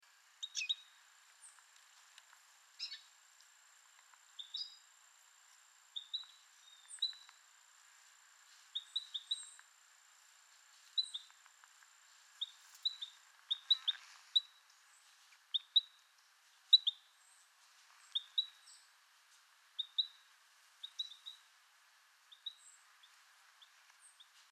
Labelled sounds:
Lawrence's Goldfinch (Spinus lawrencei)
- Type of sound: call, song
- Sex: male
- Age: adult
- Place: Las Cienegas National Conservation Area (Empire Gulch), Pima County, Arizona, United States
- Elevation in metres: 1400
- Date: 2020-09-24 09:46
- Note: male giving a couple of song phrases and then a pattern of calls from a perch, departing at the end